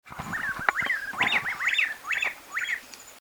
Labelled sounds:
Stone Partridge (Ptilopachus petrosus)
- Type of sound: duet
- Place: Kepsir Escarpment, West Pokot County, Kenya
- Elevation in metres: 1700
- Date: 2020-02-27 08:30
- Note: short phrase